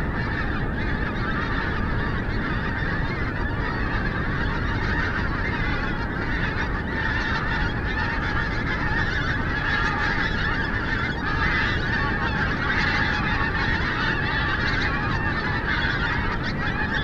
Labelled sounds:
Pink-footed Goose (Anser brachyrhynchus)